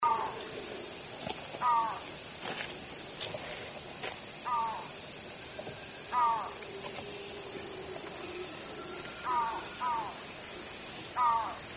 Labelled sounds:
Broad-billed Motmot (Electron platyrhynchum)
- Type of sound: call, song
- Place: Arenal Observatory Lodge, Fortuna, Costa Rica
- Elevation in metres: 260
- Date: 2009-04-26 10:30